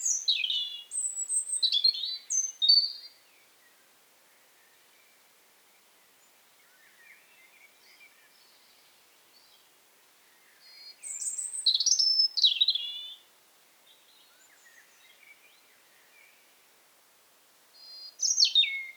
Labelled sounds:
European Robin (Erithacus rubecula)
- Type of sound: song